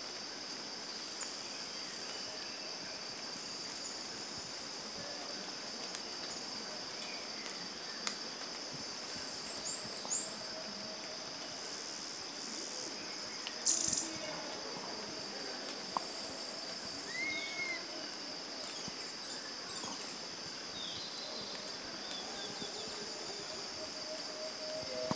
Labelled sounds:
Plain-backed Antpitta (Grallaria haplonota)
- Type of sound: song